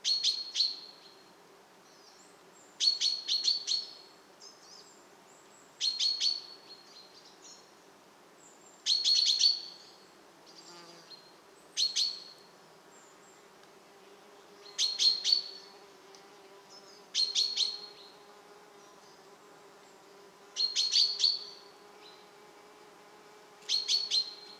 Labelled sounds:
Common Chaffinch (Fringilla coelebs)
- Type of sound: call